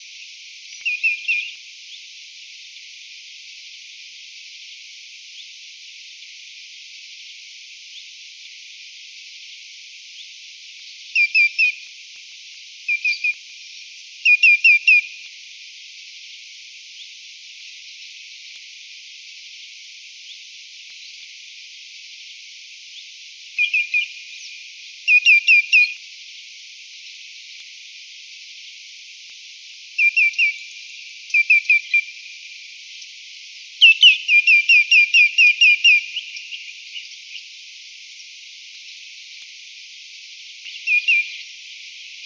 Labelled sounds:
Common Greenshank (Tringa nebularia)
- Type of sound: call
- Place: Momas, Pyrénées-Atlantiques, Aquitaine, France
- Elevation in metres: 150
- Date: 2013-08-22 08:00